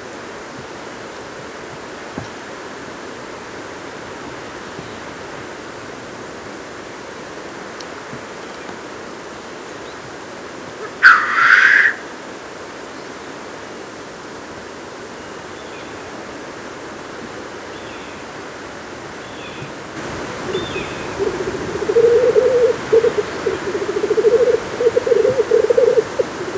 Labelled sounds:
Black Grouse (Lyrurus tetrix)